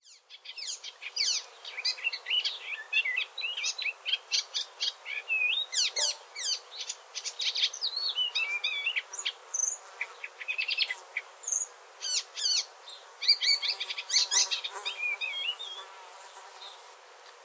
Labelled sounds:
Icterine Warbler (Hippolais icterina)
- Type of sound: song
- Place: Borgo, Haute-Corse, Corse, France
- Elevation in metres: 0
- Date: 2019-05-24 09:00